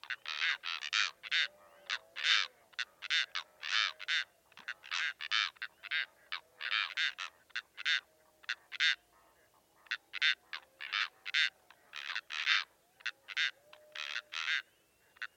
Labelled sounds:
Blue Korhaan (Eupodotis caerulescens)